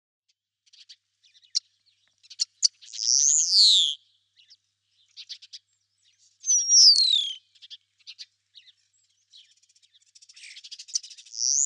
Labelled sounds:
Spotless Starling (Sturnus unicolor)
- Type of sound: call, song
- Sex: male
- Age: adult
- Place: Cabu Peñes, Asturies, Spain
- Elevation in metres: 100
- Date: 2021-04-26 19:00